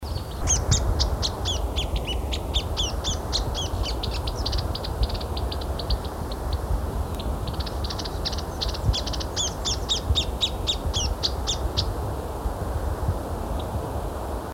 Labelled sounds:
White-throated Tyrannulet (Mecocerculus leucophrys)
- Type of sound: chatter, pair
- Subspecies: rufomarginatus
- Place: Pichincha: Yanacocha, Volcán Pichincha, Ecuador
- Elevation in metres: 3460
- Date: 1994-06-19 09:16